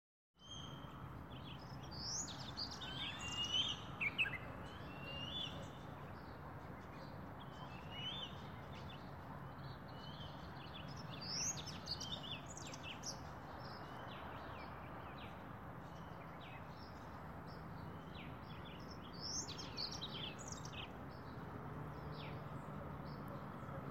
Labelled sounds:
Ayres's Hawk-Eagle (Hieraaetus ayresii)
- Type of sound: flight call
- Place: Nairobi, Nairobi County, Kenya
- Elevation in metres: 1800
- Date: 2017-05-20 15:44
- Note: I don't know what kind of a kite it was. Appeared to be spotted but it flew overhead very quickly